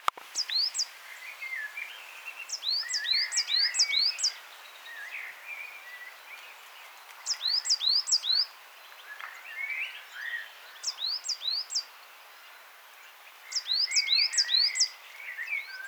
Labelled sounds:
Coal Tit (Periparus ater)
- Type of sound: song
- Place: Rearsby, Leicestershire, England, United Kingdom
- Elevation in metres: 70
- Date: 2020-03-26 14:10
- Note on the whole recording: Comments: Two birds singing in the recording. Recording modifications: HPF 1000 Hz, 12 dB. Modified using Audacity. Recorded using Olympus LS-P1. Habitat (inc. vegetation and level): Village copse. Behaviour: Two birds singing. Only one observed. Occasionally moving from tree to tree and intermittently feeding on an ash tree. Sex (with ID cues): N/A. Weather and other conditions: Sunny afternoon. Comments on other birds: Common blackbird singing throughout